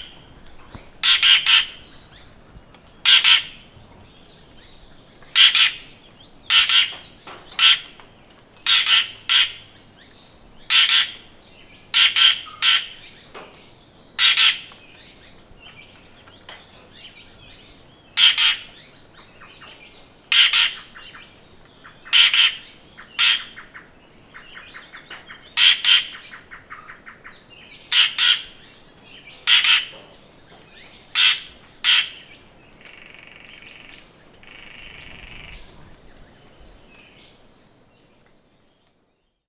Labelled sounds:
Inca Jay (Cyanocorax yncas)
- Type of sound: call